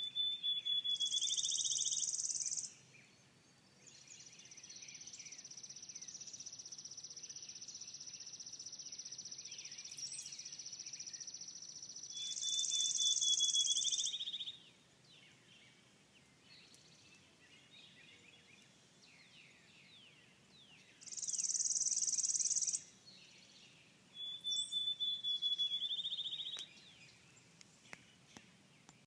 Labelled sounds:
Field Sparrow (Spizella pusilla)
- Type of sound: song